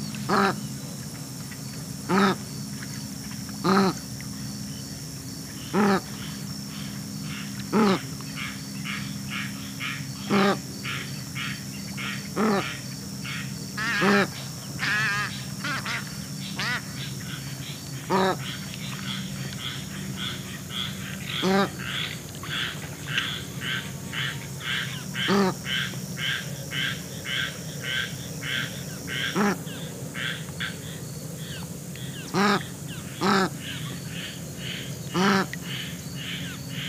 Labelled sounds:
American White Ibis (Eudocimus albus)